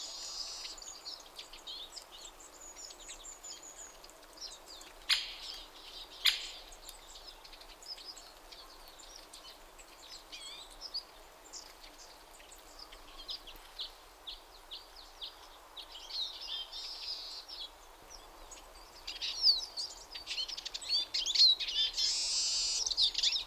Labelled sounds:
Eurasian Siskin (Spinus spinus)